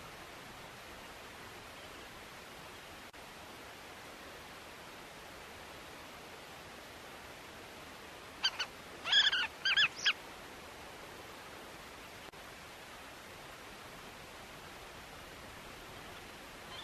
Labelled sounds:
Collared Pratincole (Glareola pratincola)